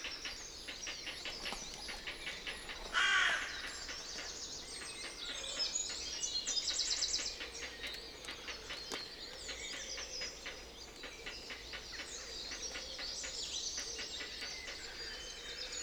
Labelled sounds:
Grey Heron (Ardea cinerea)